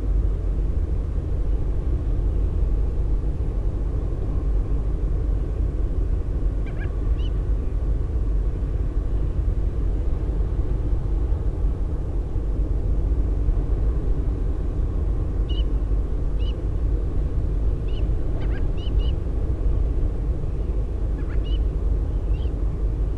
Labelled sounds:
Gull-billed Tern (Gelochelidon nilotica)
- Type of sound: nocturnal flight call